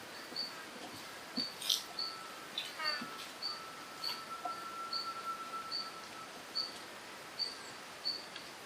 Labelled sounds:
Brazilian Tinamou (Crypturellus strigulosus)
- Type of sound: song
- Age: adult
- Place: Sinop, Mato Grosso, Estrada Clotilde, Brazil
- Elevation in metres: 380
- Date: 2022-09-20 18:03
- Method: in the hand